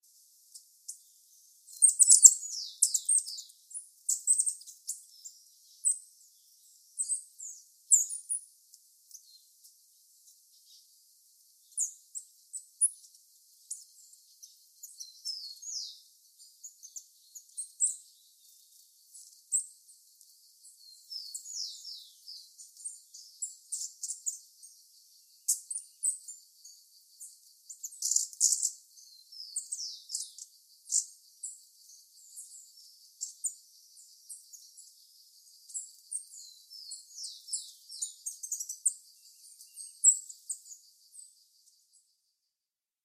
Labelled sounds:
Brassy-breasted Tanager (Tangara desmaresti)
- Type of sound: call
- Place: Itatiaia National Park - Agulhas Negras road, Brazil
- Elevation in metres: 1500
- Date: 2015-10-07 07:30